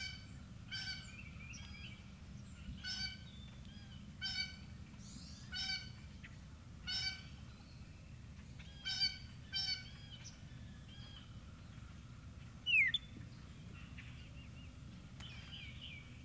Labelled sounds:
Northern Cardinal (Cardinalis cardinalis)
- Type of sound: song